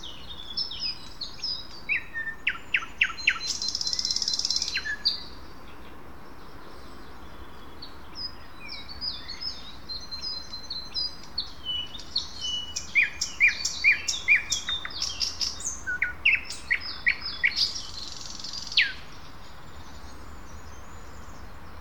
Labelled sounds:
Thrush Nightingale (Luscinia luscinia)
- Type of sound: song